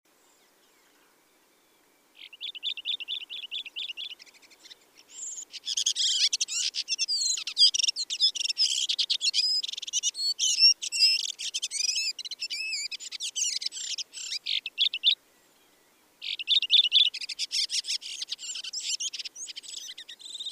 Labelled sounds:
Redwing (Turdus iliacus)
- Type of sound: song
- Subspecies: coburni
- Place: Hellnar, Iceland
- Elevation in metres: 100
- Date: 2010-06-02 7:00